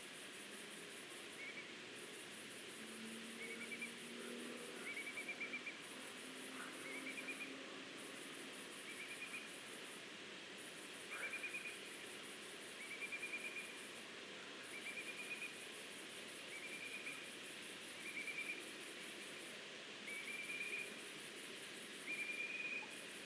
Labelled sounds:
Eurasian Whimbrel (Numenius phaeopus)
- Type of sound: nocturnal flight call
- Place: Goeree-Overflakkee (near Ooltgensplaat), Goeree-Overflakkee, Zuid-Holland, Netherlands
- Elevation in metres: 0
- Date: 2020-07-12 00:19